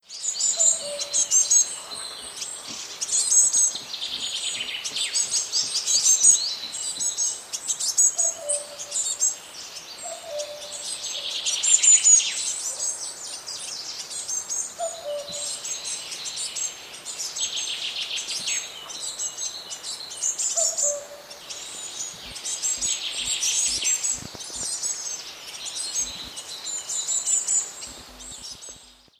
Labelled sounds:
Coal Tit (Periparus ater)
- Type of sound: call
- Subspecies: phaeonotus
- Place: Abbasabad, Behshahr, Mazandaran Province, Iran
- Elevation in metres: 340
- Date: 2019-04-25 07:30